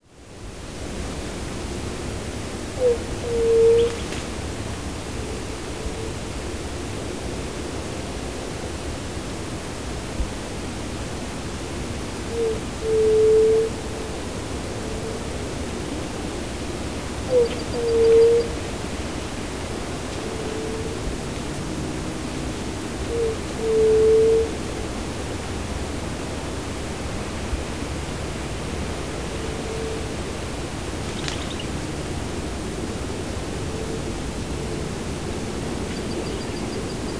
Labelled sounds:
White-tipped Dove (Leptotila verreauxi)
- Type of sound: call
- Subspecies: decipiens
- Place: Serra dos Cocais, Valinhos, São Paulo, Brazil
- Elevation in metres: 800
- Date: 2020-06-17 09:30